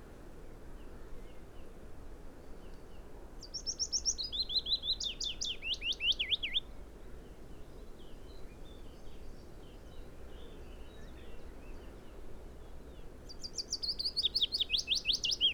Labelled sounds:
Willow Warbler (Phylloscopus trochilus)
- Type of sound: song